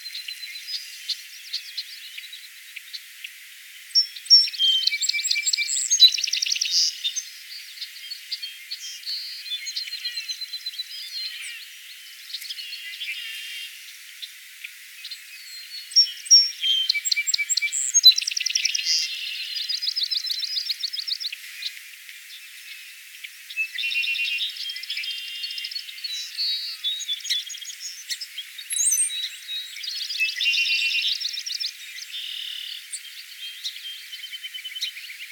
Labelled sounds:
Savannah Sparrow (Passerculus sandwichensis)
- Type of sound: song